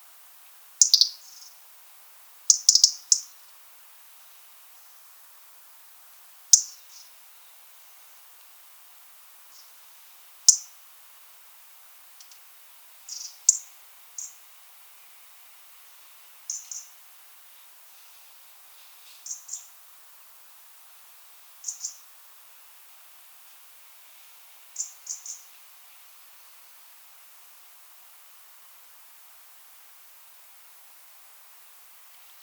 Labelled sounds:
European Robin (Erithacus rubecula)
- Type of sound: call